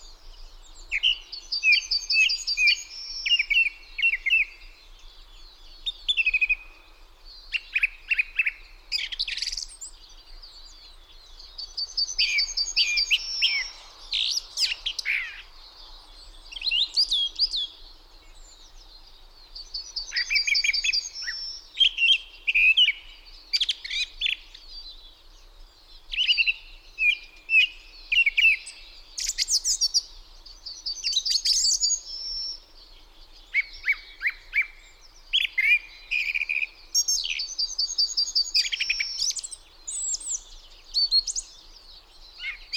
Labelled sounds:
Song Thrush (Turdus philomelos)
- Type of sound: song